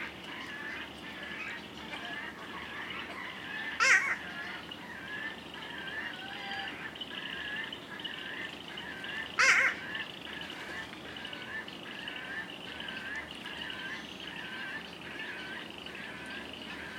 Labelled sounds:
Fish Crow (Corvus ossifragus)
- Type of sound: call